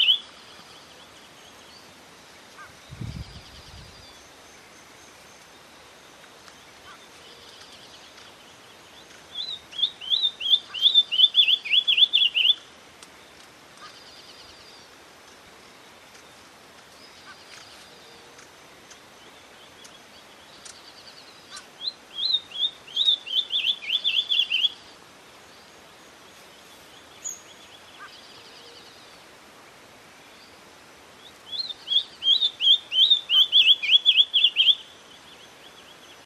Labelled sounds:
Olive-crowned Yellowthroat (Geothlypis semiflava)
- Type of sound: Song